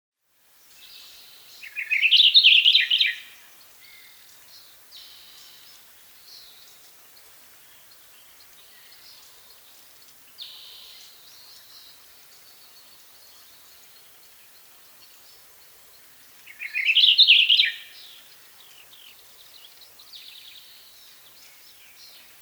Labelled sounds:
Purple Finch (Haemorhous purpureus)
- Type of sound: song
- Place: Mount Laguna, Desert View Rd, San Diego County, California, United States
- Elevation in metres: 1800
- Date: 2022-06-08 07:02